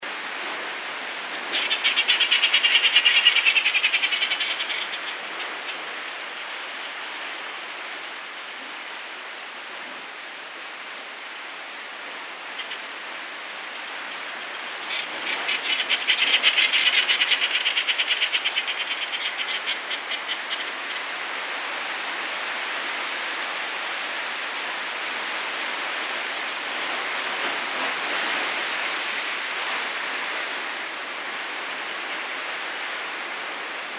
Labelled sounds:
Inca Tern (Larosterna inca)
- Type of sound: call
- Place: Pucusana, Lima, Peru
- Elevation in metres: 280
- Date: 2015-07-22 09:00
- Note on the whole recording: Chatters from adults, primarily as new birds arrived and jostled or otherwise got too close to those already perched on sea cliffs